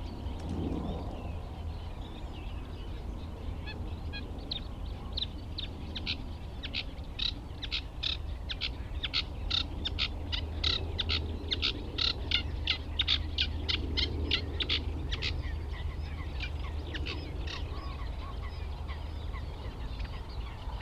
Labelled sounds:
Eurasian Reed Warbler (Acrocephalus scirpaceus)
- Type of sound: song